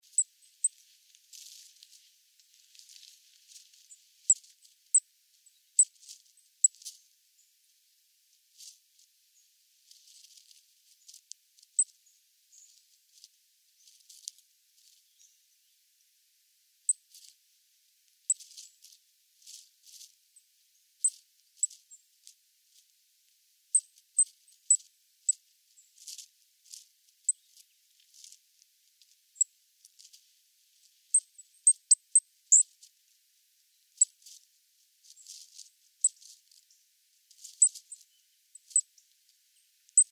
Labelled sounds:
Goldcrest (Regulus regulus)
- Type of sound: call
- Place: Plans de la Vinya nova, Collbató, Catalunya, Spain
- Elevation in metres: 440
- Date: 2012-11-06 17:10
- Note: two birds feeding on ground